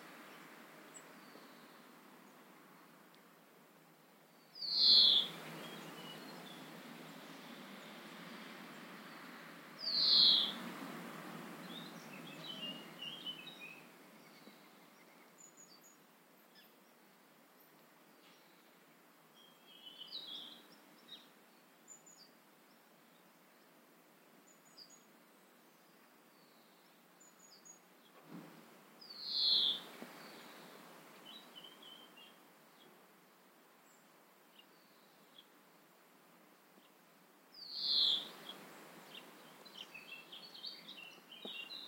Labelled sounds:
European Greenfinch (Chloris chloris)